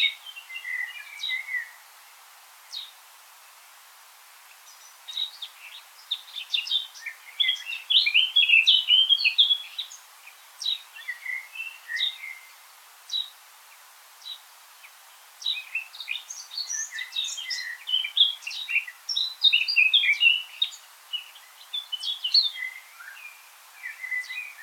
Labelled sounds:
Eurasian Blackcap (Sylvia atricapilla)
- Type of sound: song